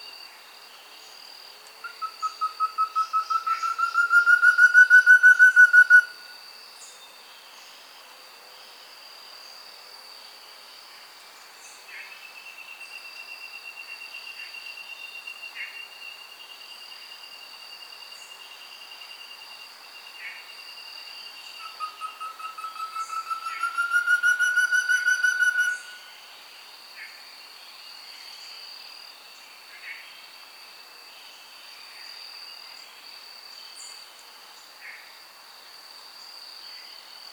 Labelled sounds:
Black-headed Antthrush (Formicarius nigricapillus)
- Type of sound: song